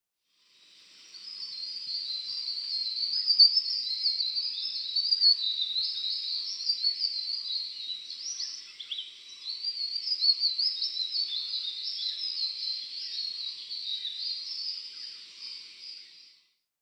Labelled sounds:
Verditer Flycatcher (Eumyias thalassinus)